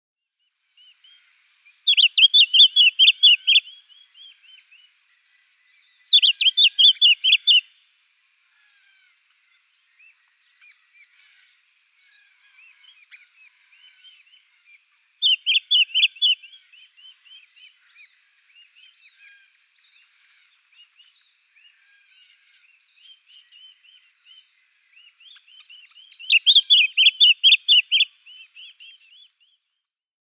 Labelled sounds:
Lemon-bellied Flyrobin (Microeca flavigaster)
- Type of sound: song
- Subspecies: laetissima
- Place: Julatten, Mareeba Shire, Queensland, Australia
- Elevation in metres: 460
- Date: 2020-01-15 06:30